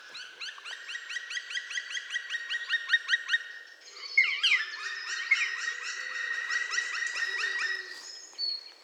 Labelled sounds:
Black Woodpecker (Dryocopus martius)
- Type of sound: song
- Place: Grande-Rivière Château, Jura, Bourgogne-Franche-Comté, France
- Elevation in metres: 1100
- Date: 2021-04-05 07:00